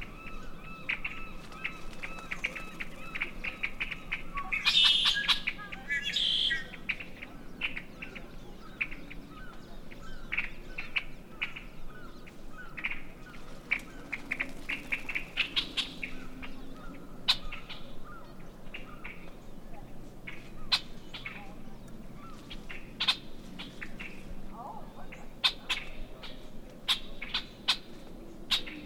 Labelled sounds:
Red-winged Blackbird (Agelaius phoeniceus)